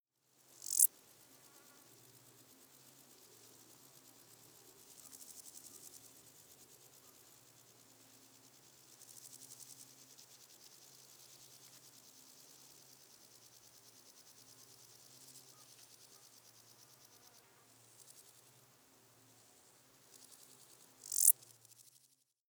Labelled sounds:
Stal's Saddle Bush-cricket (Lluciapomaresius stalii)
- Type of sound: calling song
- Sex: male
- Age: adult
- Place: Monton de Trigo, Segovia, Castilla y León, Spain
- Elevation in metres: 2000
- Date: 2017-07-14 16:00
- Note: Temperature unknown. High-pass filtered. dr100mkIII + me66